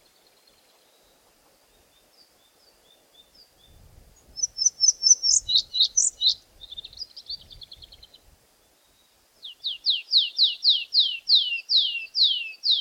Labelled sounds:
Semicollared Flycatcher (Ficedula semitorquata)
- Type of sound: song